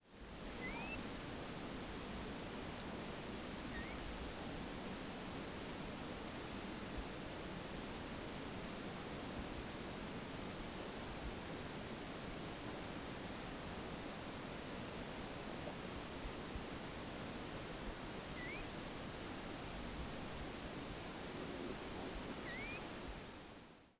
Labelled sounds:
Bar-tailed Lark (Ammomanes cinctura)
- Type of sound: call
- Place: Guetar, Gafsa, Tunisia
- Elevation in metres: 190
- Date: 2016-02-19 10:40